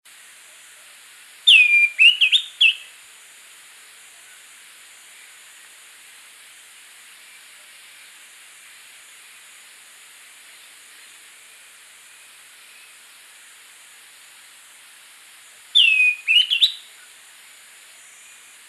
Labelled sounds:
Greenish Schiffornis (Schiffornis virescens)
- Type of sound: song
- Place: Parque Nacional de Itatiaia, Itatiaia, Rio de Janeiro, Brazil
- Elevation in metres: 1000
- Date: 1995-07-16 7:15
- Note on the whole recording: DCB 085-4, natural and after play-back